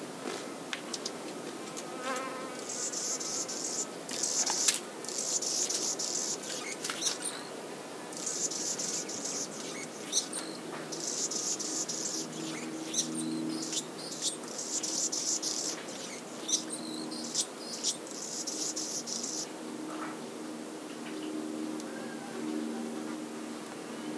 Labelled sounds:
Anna's Hummingbird (Calypte anna)
- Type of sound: song
- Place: Ventura, Ventura County, California, United States
- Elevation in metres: 90
- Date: 2014-11-25 07:00